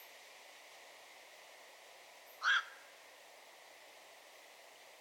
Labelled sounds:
Black-crowned Night Heron (Nycticorax nycticorax)
- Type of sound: nocturnal flight call
- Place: Coulaines, Sarthe, Pays de la Loire, France
- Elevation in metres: 50
- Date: 2020-08-17 02:00